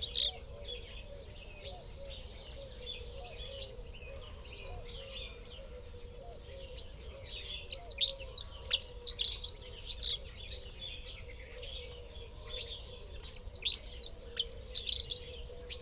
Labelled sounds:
Dunnock (Prunella modularis)
- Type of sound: song